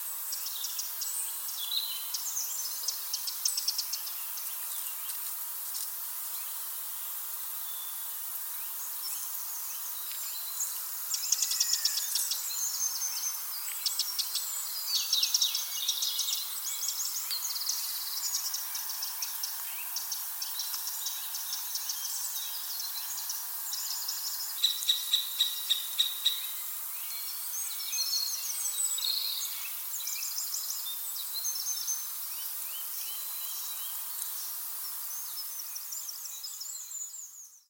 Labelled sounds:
Middle Spotted Woodpecker (Dendrocoptes medius)